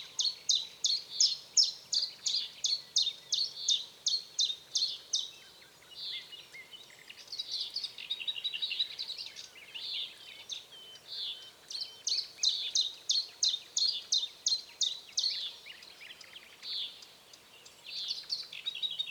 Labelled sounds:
Common Chiffchaff (Phylloscopus collybita)
- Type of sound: song